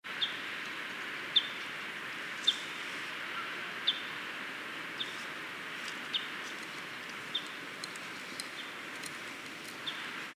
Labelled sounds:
Syrian Woodpecker (Dendrocopos syriacus)
- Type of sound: call
- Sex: female
- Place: Pruszków, pruszkowski, mazowieckie, Poland
- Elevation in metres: 100
- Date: 2015-01-16 16:00
- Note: Hybrid female before going to sleep